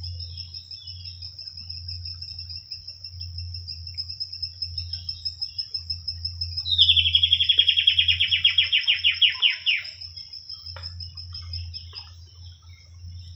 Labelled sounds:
White-bellied Antbird (Myrmeciza longipes)
- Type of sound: song